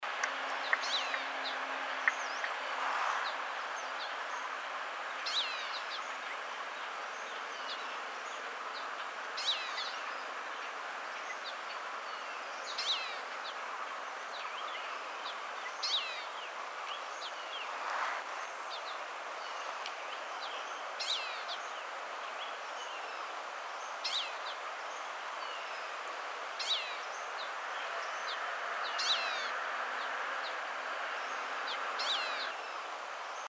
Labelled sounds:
Vietnamese Greenfinch (Chloris monguilloti)
- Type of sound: call
- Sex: male
- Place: Ta Nung Valley, Da Lat, Vietnam
- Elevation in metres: 1200
- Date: 2014-03-07 10:27